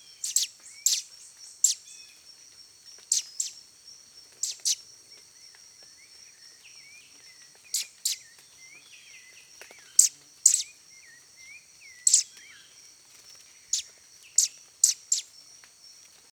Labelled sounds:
Wedge-billed Woodcreeper (Glyphorynchus spirurus)